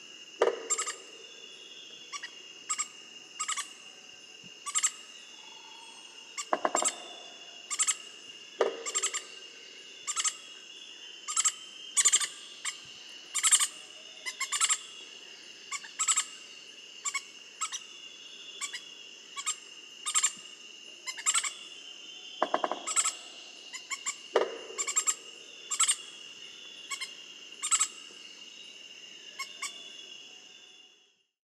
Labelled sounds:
Crimson-crested Woodpecker (Campephilus melanoleucos)
- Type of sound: call